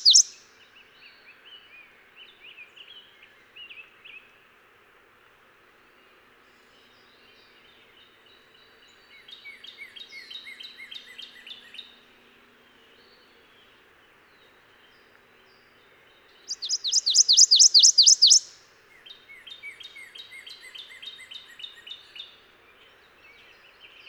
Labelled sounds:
Prothonotary Warbler (Protonotaria citrea)
- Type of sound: song